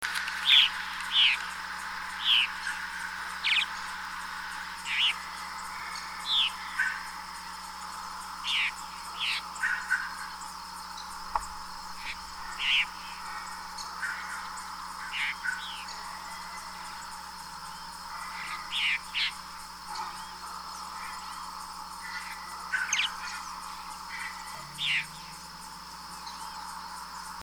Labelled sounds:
Grey-breasted Martin (Progne chalybea)
- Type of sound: call
- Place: Monte Alegre, Telêmaco Borba, Paraná, Brazil
- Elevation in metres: 850
- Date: 2018-03-22 07:00
- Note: FCF2369 - Fonoteca Casa da Floresta